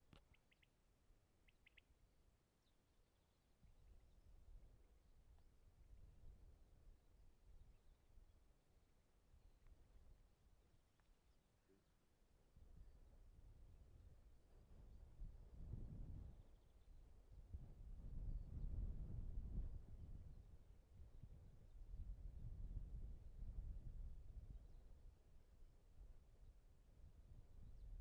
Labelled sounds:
Common Quail (Coturnix coturnix)
- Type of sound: song
- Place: les Séouves-le "carré blanc"/Brunet, France
- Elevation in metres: 650
- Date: 2023-07-04 05:00